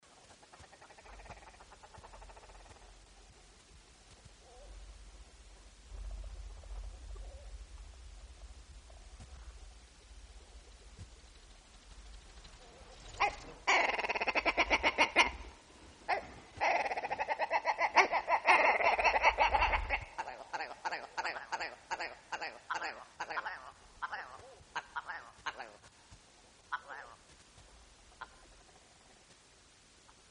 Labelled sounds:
Willow Ptarmigan (Lagopus lagopus)
- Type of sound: call
- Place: Tanada Lake, Wrangell - St. Elias National Park, Alaska, United States
- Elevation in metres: 902
- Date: 2015-04-16 04:52
- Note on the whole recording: Site was located in an open White Spruce stand near a tussock wetland area. Snow and ice likely persisted at the site through mid-April. Recording amplified +15 dBU A particularly clear call begins around 0:12